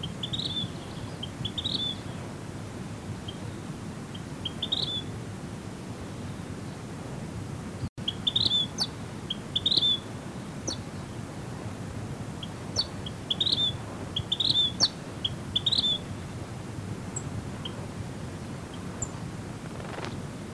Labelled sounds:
Vermilion Flycatcher (Pyrocephalus obscurus)
- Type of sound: dawn song